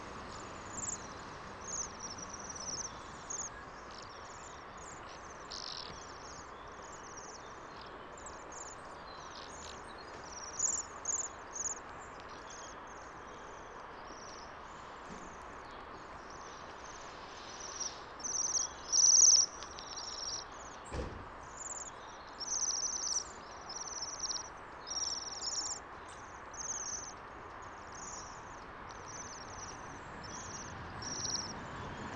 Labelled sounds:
Bohemian Waxwing (Bombycilla garrulus)
- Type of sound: call, flight call
- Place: Dublin, South Dublin, County Dublin, Ireland
- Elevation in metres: 90
- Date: 2023-12-13 14:00
- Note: Flock recording